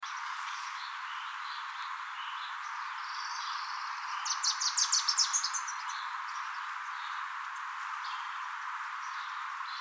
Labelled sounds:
Wilson's Warbler (Cardellina pusilla)
- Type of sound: song
- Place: Sidney, Capital, British Columbia, Canada
- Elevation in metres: 10
- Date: 2014-05-07 10:30